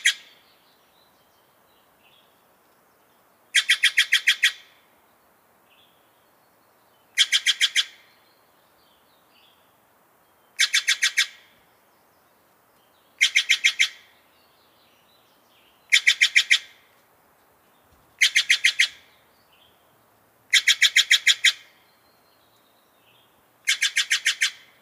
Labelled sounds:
Steller's Jay (Cyanocitta stelleri)
- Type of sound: call